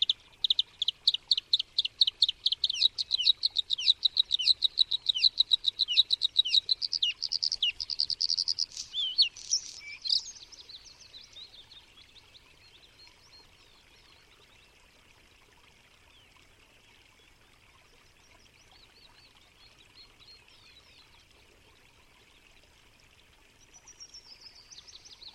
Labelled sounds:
Bluethroat (Luscinia svecica)
- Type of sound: song